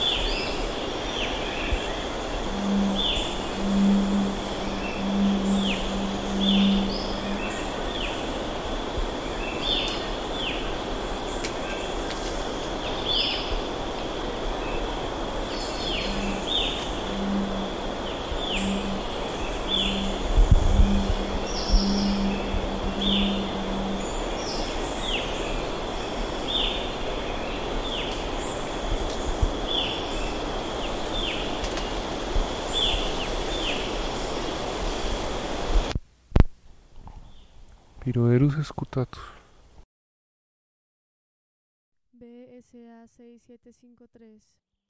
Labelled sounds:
Red-ruffed Fruitcrow (Pyroderus scutatus)